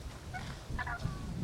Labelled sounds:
Coscoroba Swan (Coscoroba coscoroba)
- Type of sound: song
- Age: adult
- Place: Pinamar, Pinamar Partido, Buenos Aires Province, Argentina
- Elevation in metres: 0
- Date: 2022-11-24 18:00